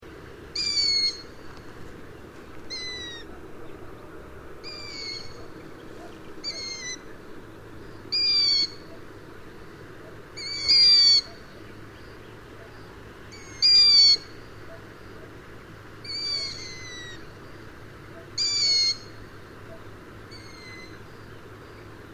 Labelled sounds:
Long-eared Owl (Asio otus)
- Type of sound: begging call
- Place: El Segrià (near Lleida), Lleida, Catalunya, Spain
- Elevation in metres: 170
- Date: 2015-06-21 05:33